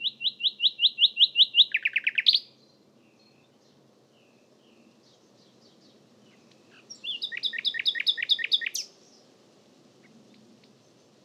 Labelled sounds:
Common Nightingale (Luscinia megarhynchos)
- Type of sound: song